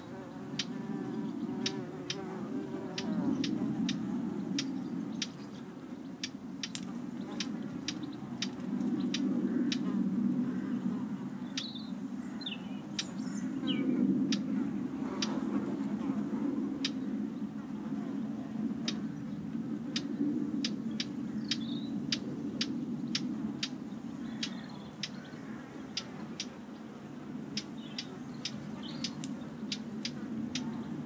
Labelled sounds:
Eurasian Blackcap (Sylvia atricapilla)
- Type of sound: call